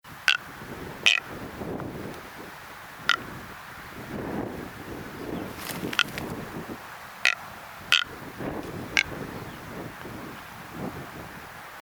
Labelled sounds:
Blue-footed Booby (Sula nebouxii)
- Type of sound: call
- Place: Isla de la Plata, Manabí Province, Ecuador
- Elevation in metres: 90
- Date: 2017-12-17 12:30
- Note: About 5ft away with a tiny chick nearby, both on ground surrounded by dry scrub